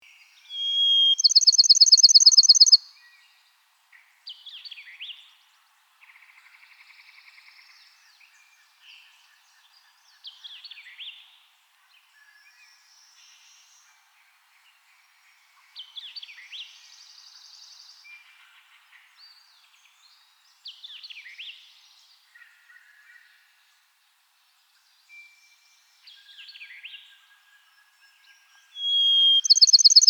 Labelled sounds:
Bachman's Sparrow (Peucaea aestivalis)
- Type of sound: song
- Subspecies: illinoensis
- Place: Buffalo Creek, Ouachita NF, Scott Co., Arkansas, United States
- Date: 2009-04-28 09:00